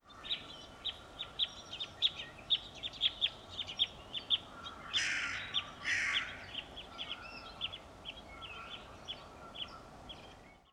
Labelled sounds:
Parrot Crossbill (Loxia pytyopsittacus)
- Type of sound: flight call
- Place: Skärjavan, Rönnholm, Nordmaling Municipality, Västerbottens län, Sweden
- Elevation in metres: 10
- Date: 2020-05-06 10:00